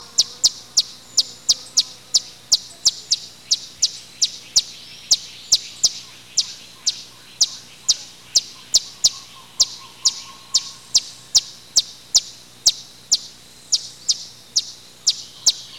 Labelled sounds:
Rufous-capped Brushfinch (Atlapetes pileatus)
- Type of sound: ID certainty 100%. (Archiv. tape 101 side A track 22 seq. B)